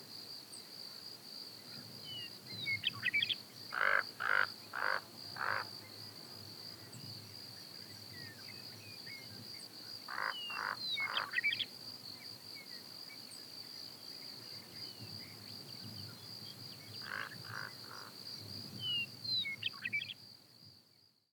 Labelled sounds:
Northern Raven (Corvus corax)